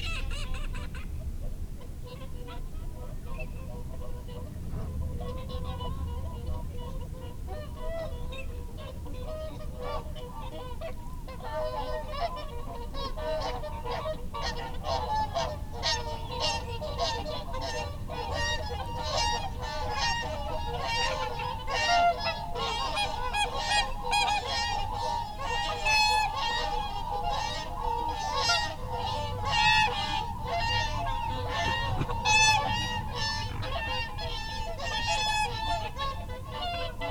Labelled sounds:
Whooper Swan (Cygnus cygnus)